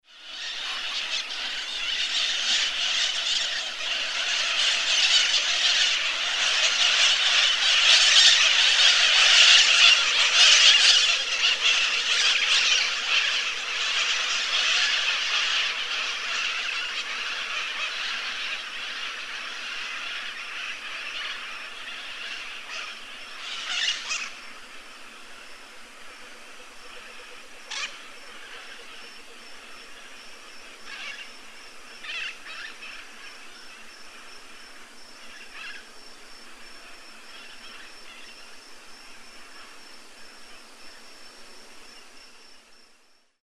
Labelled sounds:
White-eyed Parakeet (Psittacara leucophthalmus)
- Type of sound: call
- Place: Yacutinga Lodge, Andresito, Misiones, Argentina
- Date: 2005-08-14